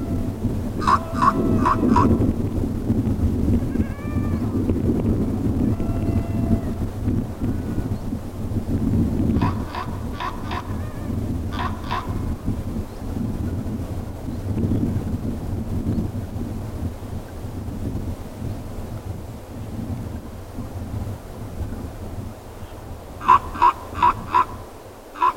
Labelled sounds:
Northern Raven (Corvus corax)
- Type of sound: call